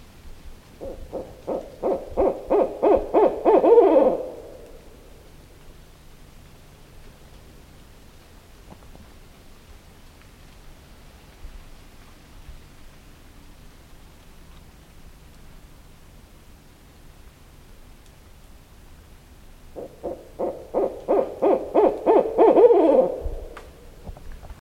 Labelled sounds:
Barred Owl (Strix varia)
- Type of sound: song